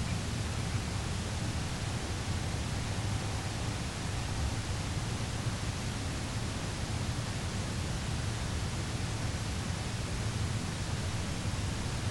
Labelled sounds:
Eurasian Whimbrel (Numenius phaeopus)
- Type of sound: nocturnal flight call